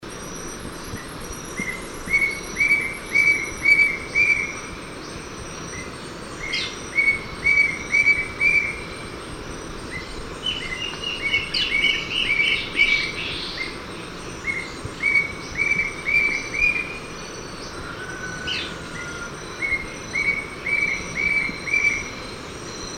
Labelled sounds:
Bright-rumped Attila (Attila spadiceus)
- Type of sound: song
- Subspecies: spadiceus
- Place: Napo: Estero Ayapata 3.5.km WSW Archidona, Ecuador
- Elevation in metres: 600
- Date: 1991-09-29 05:57